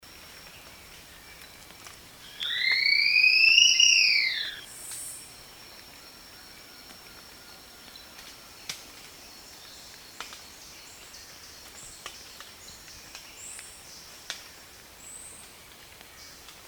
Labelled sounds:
White-crested Spadebill (Platyrinchus platyrhynchos)
- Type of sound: canto
- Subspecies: nattereri
- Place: Sítio do Seu Esdras - M. Direita, Porto Velho-RO, Rondônia, Brazil
- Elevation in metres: 90
- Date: 2013-08-06 06:50